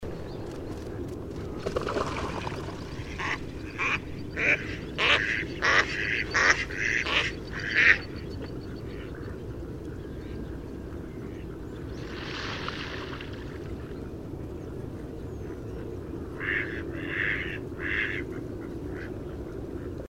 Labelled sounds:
Mallard (Anas platyrhynchos)
- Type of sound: alarm call, call, flight call
- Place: Estany d'Ivars-Vilasana, El Pla d'Urgell, Catalunya, Spain
- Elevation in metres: 240
- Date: 2018-10-26 12:00
- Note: Three individuals (2m+1f) taking off